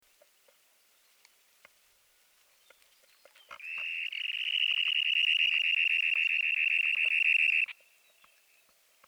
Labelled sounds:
Dunlin (Calidris alpina)
- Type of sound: flight call
- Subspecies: arcticola
- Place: Gaswell Road, Barrow, North Slope Borough, Alaska, United States
- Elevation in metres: 0
- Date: 2015-06-14 20:51